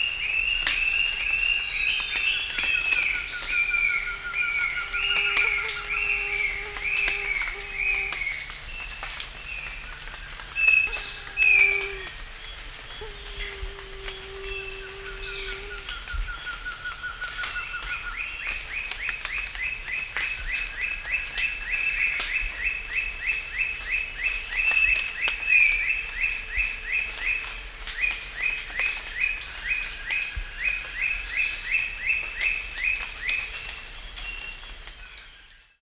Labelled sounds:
Black-breasted Puffbird (Notharchus pectoralis)
- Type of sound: song